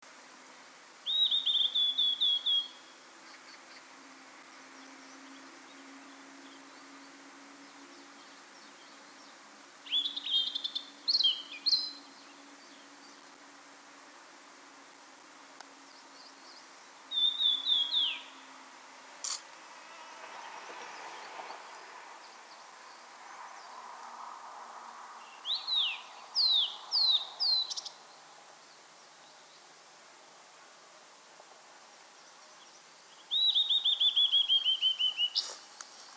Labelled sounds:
Blue-and-white Flycatcher (Cyanoptila cyanomelana)
- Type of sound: song
- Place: Komsomolsk-on-Amur, Komsomolsky District, Khabarovsk Krai, Russian Federation
- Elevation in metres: 130
- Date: 2013-06-12 06:00